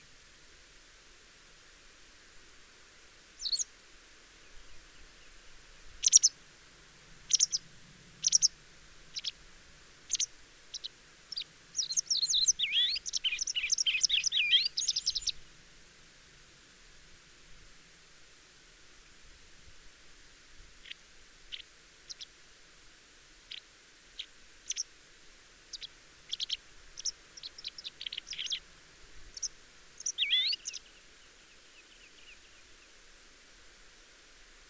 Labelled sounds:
White Wagtail (Motacilla alba)
- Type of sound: song